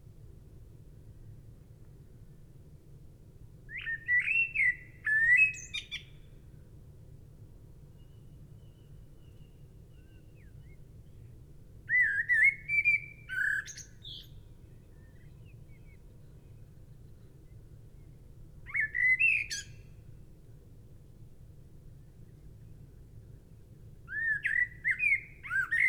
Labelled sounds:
Common Blackbird (Turdus merula)
- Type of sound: song